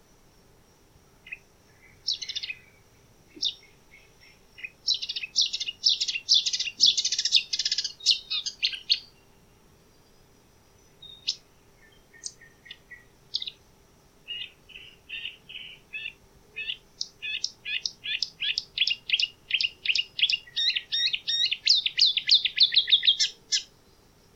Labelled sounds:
Marsh Warbler (Acrocephalus palustris)
- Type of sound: song